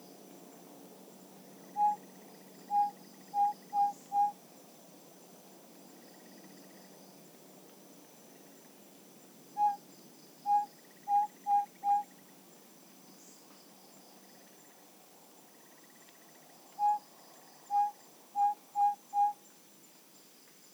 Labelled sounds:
Fluffy-backed Tit-Babbler (Macronus ptilosus)
- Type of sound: song